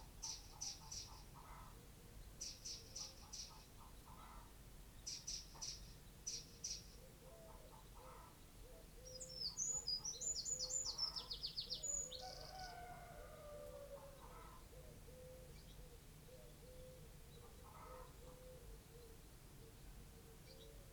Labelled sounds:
Barn Swallow (Hirundo rustica)
- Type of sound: song